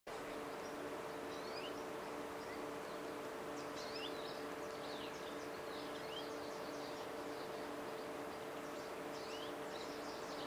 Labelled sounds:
European Greenfinch (Chloris chloris)
- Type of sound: subsong
- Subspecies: aurantiiventris
- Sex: male
- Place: corredor del guadaíra, sevilla, andalucía, Spain
- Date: 2015-09-20
- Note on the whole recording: Tal vez un macho juvenil. El río Guadaira no es demasiado grande pero sin embargo es un importante corredor migratorio para los paseriformes migratorios. La vegetación que lo rodea es principalemtente de tarays, y más allá hay algunos eriales y cultivos de anuales, además de algunos restos de bosque de ribera